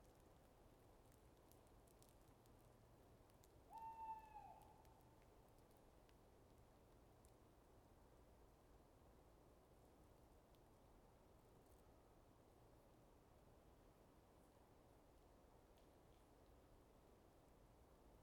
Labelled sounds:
Tawny Owl (Strix aluco)
- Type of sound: call